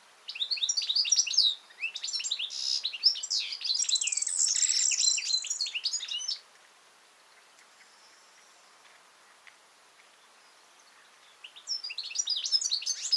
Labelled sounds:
European Goldfinch (Carduelis carduelis)